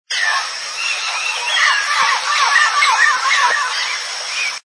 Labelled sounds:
Southern Mealy Amazon (Amazona farinosa)
- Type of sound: song
- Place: Puesto Limonal, Parque Nacional Manu, Madre de Dios, Peru
- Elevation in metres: 650
- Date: 2006-09-22